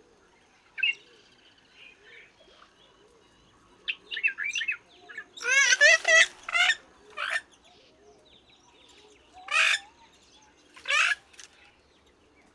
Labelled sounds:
African Swamphen (Porphyrio madagascariensis)
- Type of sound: call